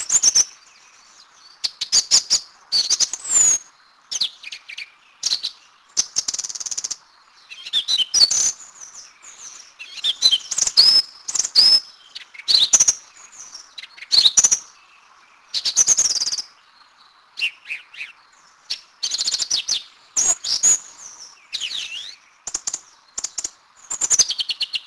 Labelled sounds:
Song Thrush (Turdus philomelos)
- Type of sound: song